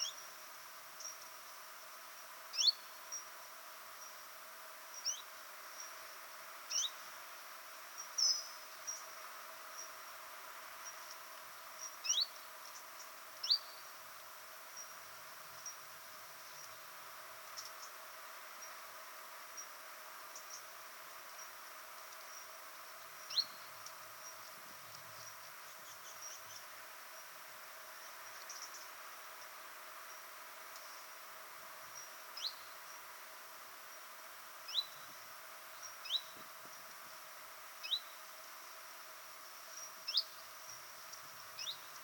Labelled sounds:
Common Chiffchaff (Phylloscopus collybita)
- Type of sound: call